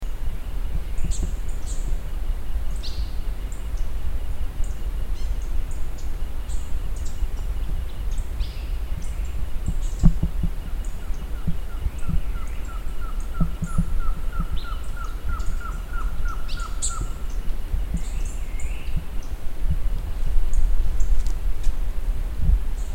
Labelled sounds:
Ultramarine Grosbeak (Cyanoloxia brissonii)
- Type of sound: call
- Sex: female
- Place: Monte Alegre, Telêmaco Borba, Paraná, Brazil
- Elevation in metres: 850
- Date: 2011-07-24 07:00
- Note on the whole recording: FNJV 29596 - Casa da Floresta